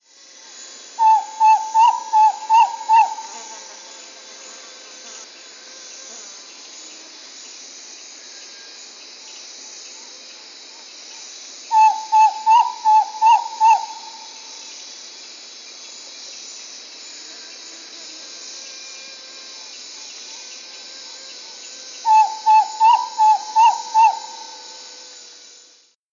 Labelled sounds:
Spotted Antpitta (Hylopezus macularius)
- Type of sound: song
- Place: BDFFP, Amazonas state, Brazil
- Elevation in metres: 110